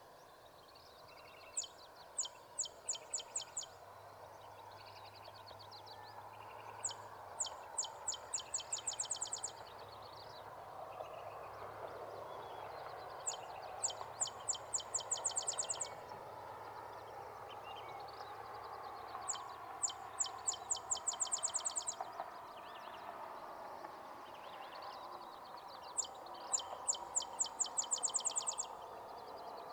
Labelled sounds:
Rufous-winged Sparrow (Peucaea carpalis)
- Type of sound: song